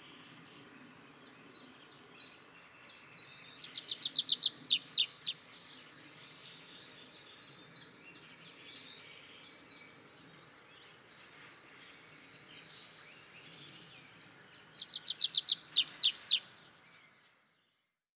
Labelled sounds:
Tree Pipit (Anthus trivialis)
- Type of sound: song